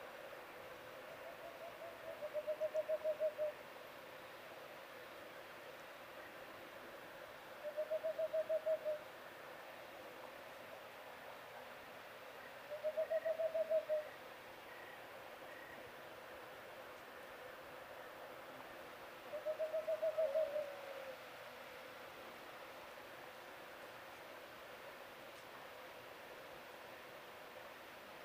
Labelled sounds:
Whiskered Screech Owl (Megascops trichopsis)
- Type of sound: song